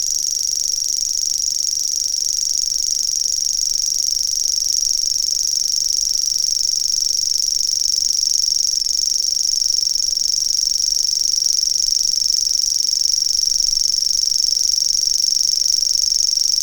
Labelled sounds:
Common Grasshopper Warbler (Locustella naevia)
- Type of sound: song